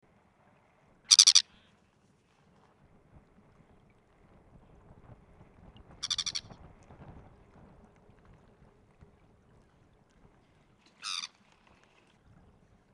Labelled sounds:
Sabine's Gull (Xema sabini)
- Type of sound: call
- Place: Freshwater Lake, Barrow, North Slope Borough, Alaska, United States
- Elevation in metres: 10
- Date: 2014-06-17 01:00
- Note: natural vocalization; calls presumably from one of the same birds as in XC185597 (this cut on a different day), given in flight